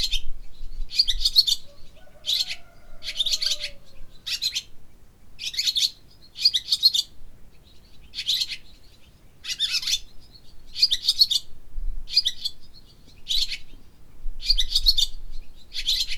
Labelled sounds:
Barn Swallow (Hirundo rustica)
- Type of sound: call